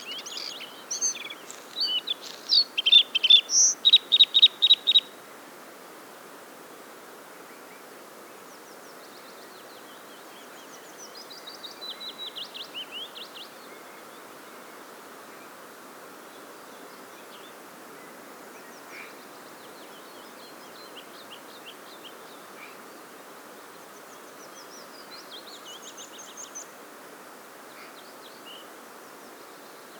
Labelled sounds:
Bluethroat (Luscinia svecica)
- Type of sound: song